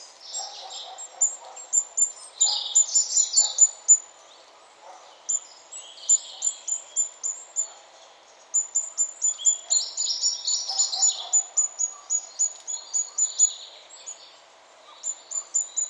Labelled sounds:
Common Firecrest (Regulus ignicapilla)